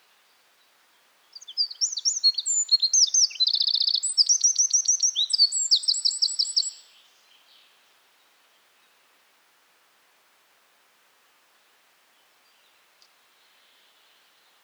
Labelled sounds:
Eurasian Wren (Troglodytes troglodytes)
- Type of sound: song